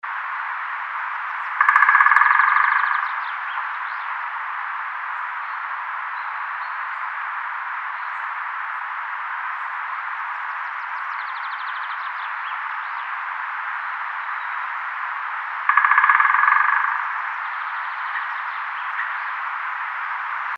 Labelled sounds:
White-backed Woodpecker (Dendrocopos leucotos)
- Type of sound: drumming
- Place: Velem, Kőszegi, Vas County, Hungary
- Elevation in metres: 380
- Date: 2015-06-04 15:30